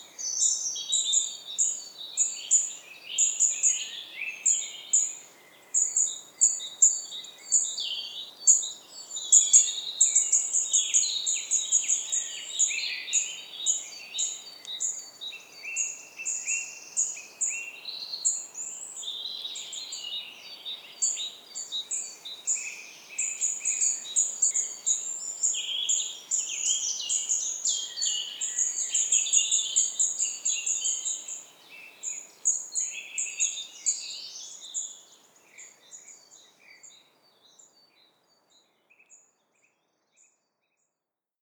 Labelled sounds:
Hawfinch (Coccothraustes coccothraustes)
- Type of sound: alarm call